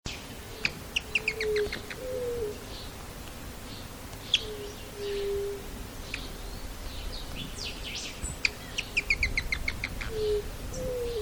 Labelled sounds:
Pearly-vented Tody-Tyrant (Hemitriccus margaritaceiventer)
- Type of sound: calls
- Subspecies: margaritaceiventer
- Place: Salta: Quebrada de la Horqueta 4, Argentina
- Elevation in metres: 990
- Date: 2022-12-18 09:45